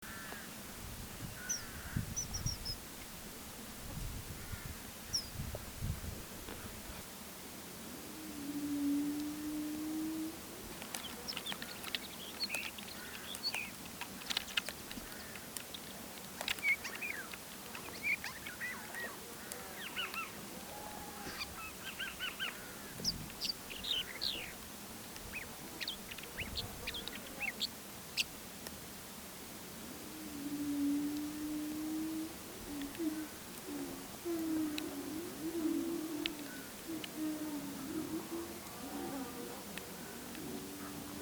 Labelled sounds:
Lesser Grey Shrike (Lanius minor)
- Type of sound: subsong
- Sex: male
- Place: Zhanakorgan District, Kyzylorda Province, Kazakhstan
- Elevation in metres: 240
- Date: 2014-05-02 15:00